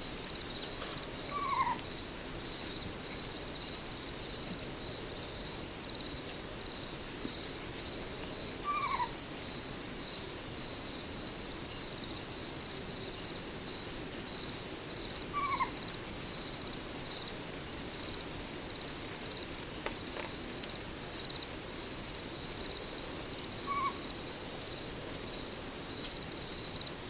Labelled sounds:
Western Screech Owl (Megascops kennicottii)
- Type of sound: call